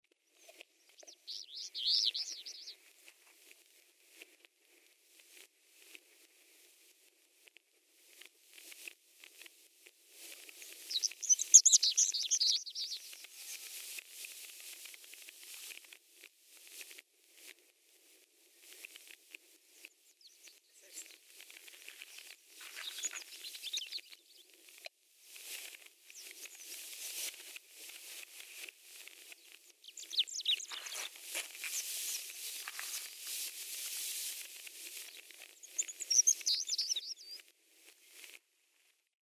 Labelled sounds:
Foxy Lark (Calendulauda alopex)
- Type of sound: song
- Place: Oldoinyo Sambu, Arusha, Tanzania
- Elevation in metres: 1400
- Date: 2011-11-10 11:07